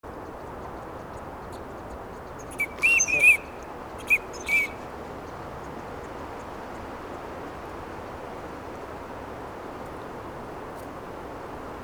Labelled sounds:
Eurasian Teal (Anas crecca)
- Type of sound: song
- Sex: male
- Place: Noyabrsk, Gorod Noyabr'sk, Yamalo-Nenetskiy, Russian Federation
- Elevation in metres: 100
- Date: 2018-05-28 04:00